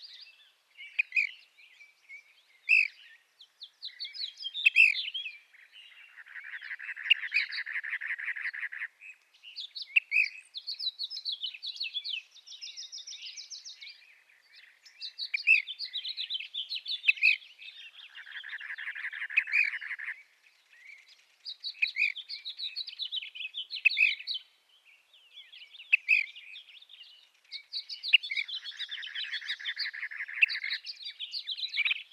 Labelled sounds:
Ash-throated Flycatcher (Myiarchus cinerascens)
- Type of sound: call